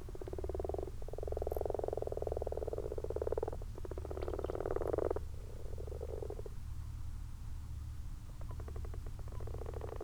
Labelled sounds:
Common Frog (Rana temporaria)
- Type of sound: advertisement call